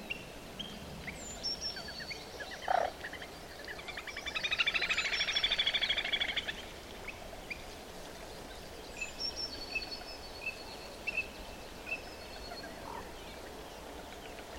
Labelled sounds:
Little Grebe (Tachybaptus ruficollis)
- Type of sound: song